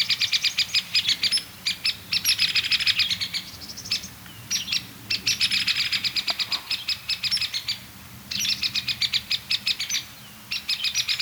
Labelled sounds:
Hairy Woodpecker (Leuconotopicus villosus)
- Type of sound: call